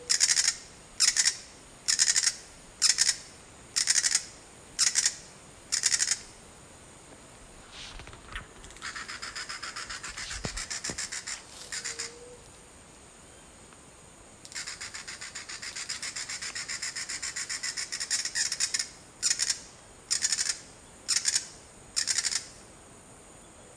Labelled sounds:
White-headed Wren (Campylorhynchus albobrunneus)
- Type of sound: song